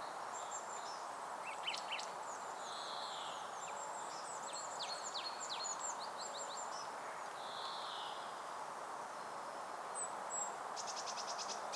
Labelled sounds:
Marsh Tit (Poecile palustris)